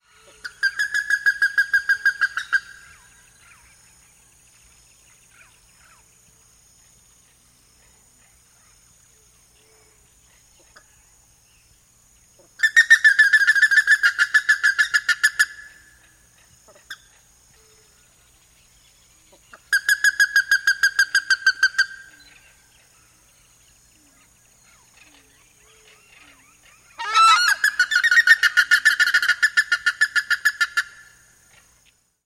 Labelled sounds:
Plumbeous Ibis (Theristicus caerulescens)
- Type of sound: call
- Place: Pousada Piuval, Transpantaneira km 12, MT, Brazil
- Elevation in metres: 120
- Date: 2012-03-25 07:00